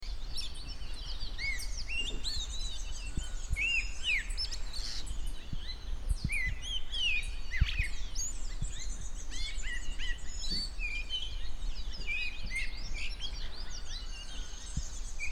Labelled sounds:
Great Thrush (Turdus fuscater)
- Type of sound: song
- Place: R. N. Rio Blanco, Caldas, Colombia
- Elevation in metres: 2800
- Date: 2008-02-11 05:55
- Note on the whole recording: For the Turdus collection